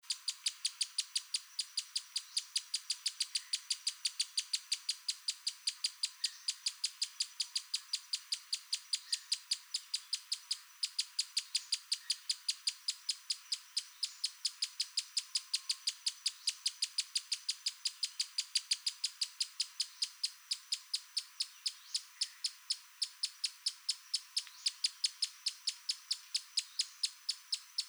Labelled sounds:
Violet-capped Woodnymph (Thalurania glaucopis)
- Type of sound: song
- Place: Reserva Ecológica dos Petroleiros, Tinguá, Nova Iguaçu, RJ, Brazil
- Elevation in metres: 90
- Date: 2013-06-30 12:00
- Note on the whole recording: Spontaneous song. A single bird seen. Start of Main Trail next to pond